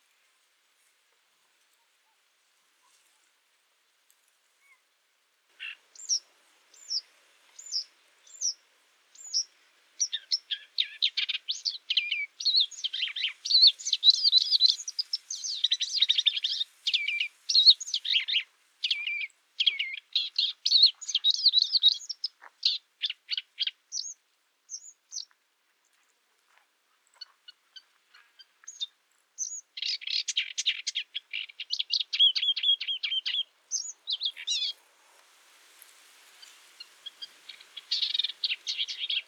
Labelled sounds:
Paddyfield Warbler (Acrocephalus agricola)
- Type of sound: song